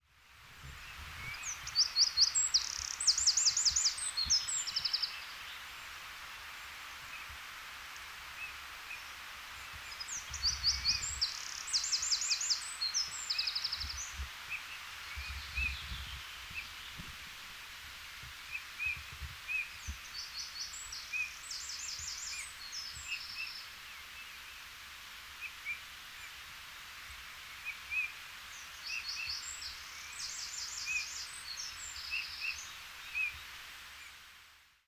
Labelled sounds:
Eurasian Wren (Troglodytes troglodytes)
- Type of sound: song
- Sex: male
- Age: adult
- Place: Arrondissement de Bonneville (near Cordon), Haute-Savoie, Auvergne-Rhône-Alpes, France
- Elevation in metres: 900
- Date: 2024-03-14 11:30